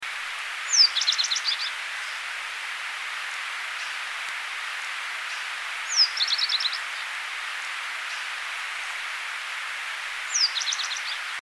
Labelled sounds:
Oaxaca Sparrow (Aimophila notosticta)
- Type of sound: song
- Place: Carretera 175/Tuxtepec-Oaxaca--Km 200-205, Oaxaca, Mexico
- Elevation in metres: 1900
- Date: 2015-03-31 09:57